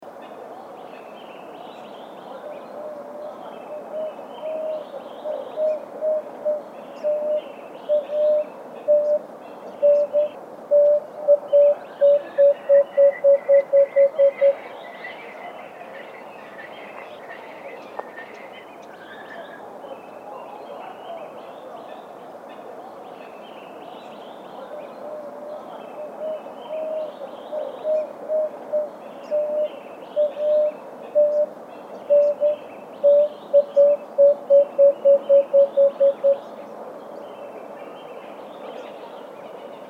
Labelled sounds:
Emerald-spotted Wood Dove (Turtur chalcospilos)
- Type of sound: song
- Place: Mjejane Private Game Reserve, Hectorspruit, Mpumalanga, South Africa
- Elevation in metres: 220
- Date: 2017-07-06 07:30
- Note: The typical melancholy call of this common woodland species. Filtered a little to reduce other frequencies